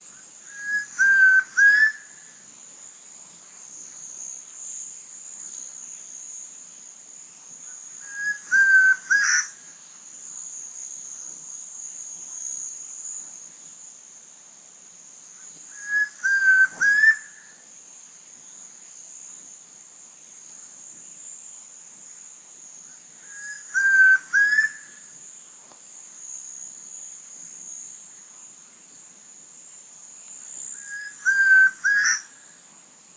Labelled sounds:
Chestnut-crowned Antpitta (Grallaria ruficapilla)
- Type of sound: song
- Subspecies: ruficapilla
- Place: Cerro Negro, vía Florencia-Suaza, Colombia
- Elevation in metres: 2300
- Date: 2016-02-14 14:30
- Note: Canto espontáneo dentro de rastrojo en bosque de niebla de la vía de Florencia (Caquetá) a Suaza (Huila). No fue posible verla a pesar de lo cerca que se escuchaba